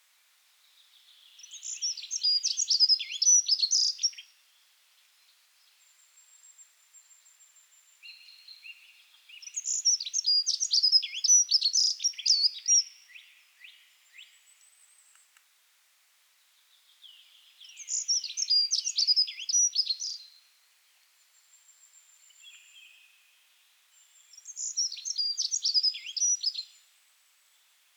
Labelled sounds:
Dunnock (Prunella modularis)
- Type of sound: song
- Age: adult
- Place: Stolowe Mts. NP, kłodzki, Województwo dolnośląskie, Poland
- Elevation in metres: 700
- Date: 2020-04-30 06:15